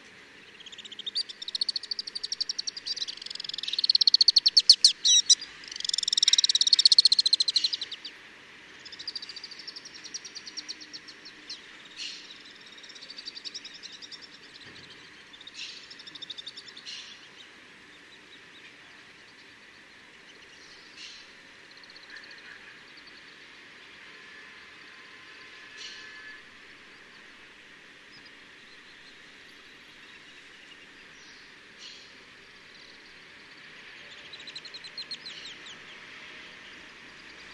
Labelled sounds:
Alpine Swift (Tachymarptis melba)
- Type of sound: flight call